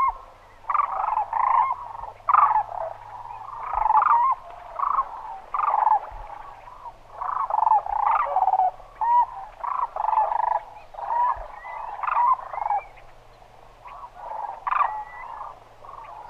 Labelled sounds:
Sandhill Crane (Antigone canadensis)
- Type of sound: call